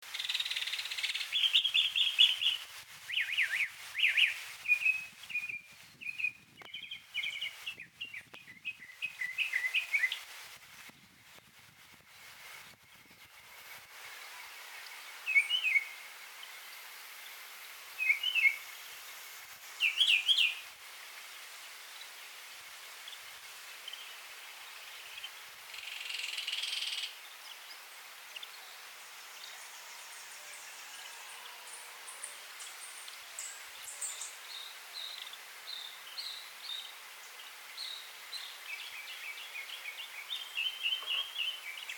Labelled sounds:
Northern Mockingbird (Mimus polyglottos)
- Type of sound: song
- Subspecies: orpheus
- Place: Port Antonio, Portland Parish, Jamaica
- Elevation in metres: 40
- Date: 2017-03-16 08:30